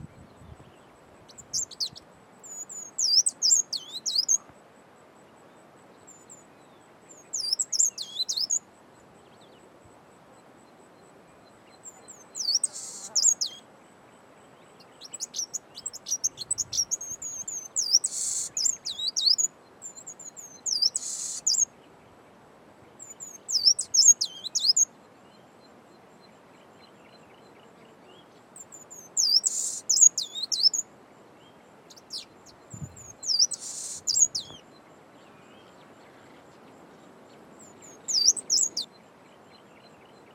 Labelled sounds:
Fairy Flycatcher (Stenostira scita)
- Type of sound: song